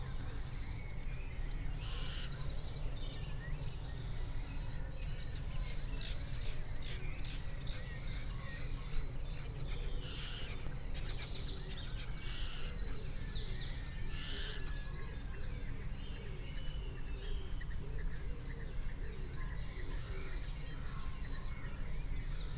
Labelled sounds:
Little Owl (Athene noctua)
- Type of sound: call
- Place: Ryedale District, (near Helperthorpe), North Yorkshire, England, United Kingdom
- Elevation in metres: 70
- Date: 2019-04-18 05:15